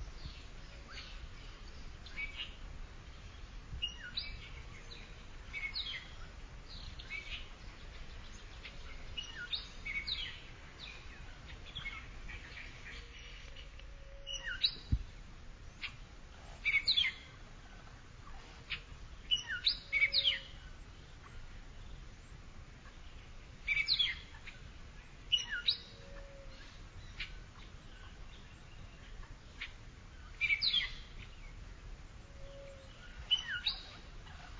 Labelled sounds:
Velvet-fronted Grackle (Lampropsar tanagrinus)
- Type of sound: call, song
- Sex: female, male
- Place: Balneario Subucual, Sucre, Venezuela
- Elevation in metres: 10
- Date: 2004-02-20 16:00
- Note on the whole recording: Calls of three grackles observed during 30 minutes, moving along a channel of the Río Sabacual and searching food. They were seen up to 5 m high in mostly riparian vegetation. Other bird species seemed to follow the grackles. The site had old and abandoned cacao plantations. Daniel Muller guided me to this site